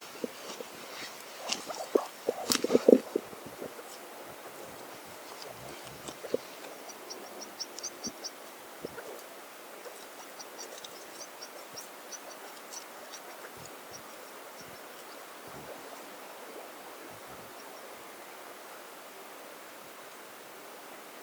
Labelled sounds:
Ruffed Grouse (Bonasa umbellus)
- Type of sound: Call
- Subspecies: incana
- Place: Goshen, Bingham County, Idaho, United States
- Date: 2011-05-14 15:09
- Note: Flushed along the edge of a trail